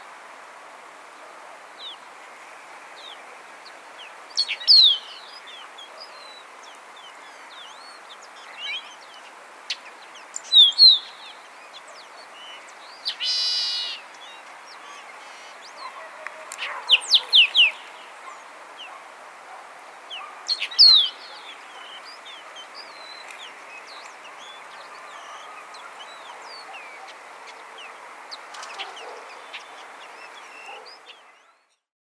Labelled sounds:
Yellow-winged Blackbird (Agelasticus thilius)